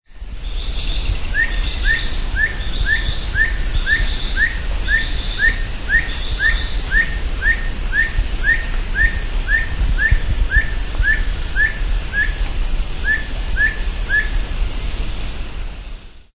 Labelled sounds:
Black Bushbird (Neoctantes niger)
- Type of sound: song
- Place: ACTS, Loreto, Peru
- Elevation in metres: 120
- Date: 2010-05-13 15:20
- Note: Female after playback. Two relatively short bouts - couldn't get anything better!